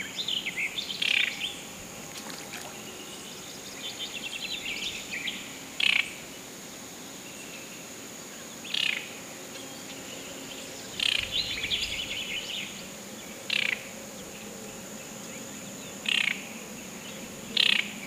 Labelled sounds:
Great Reed Warbler (Acrocephalus arundinaceus)
- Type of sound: call
- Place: Hoya de Huesca/Plana de Uesca (near Loscorrales), Huesca, Aragón, Spain
- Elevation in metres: 420
- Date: 2020-06-15 20:30